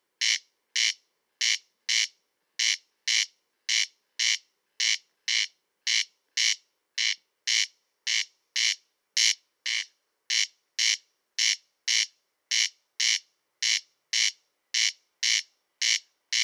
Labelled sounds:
Corn Crake (Crex crex)
- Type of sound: song